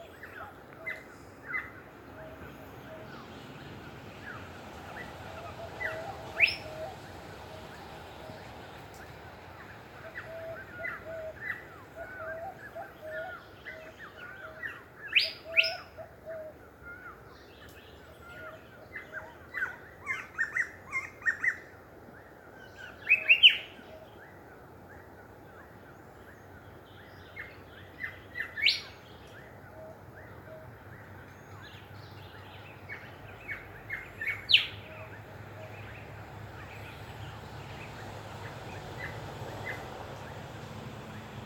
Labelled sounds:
Mangrove Golden Whistler (Pachycephala melanura)
- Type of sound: dawn song